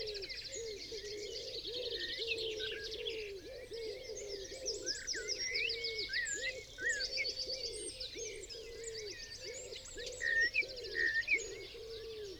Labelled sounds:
Common Blackbird (Turdus merula)
- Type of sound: call, song
- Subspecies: merula
- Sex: male
- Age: adult
- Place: Ryedale District, (near Helperthorpe), North Yorkshire, England, United Kingdom
- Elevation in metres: 80
- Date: 2021-05-15 06:40
- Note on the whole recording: Blackbird song ... call ... dpa 4060s clipped to twigs to Zoom H5 ... extended unattended recording ... time edited ... background noise